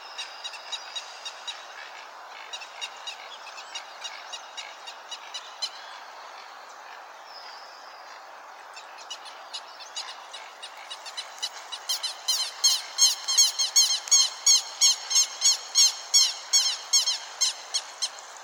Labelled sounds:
Southern Lapwing (Vanellus chilensis)
- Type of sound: song